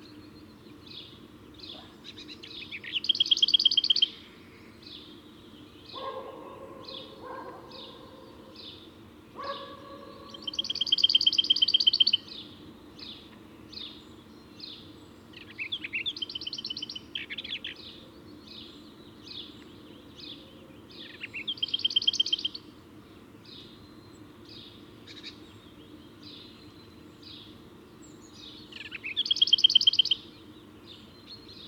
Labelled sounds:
Lesser Whitethroat (Curruca curruca)
- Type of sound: song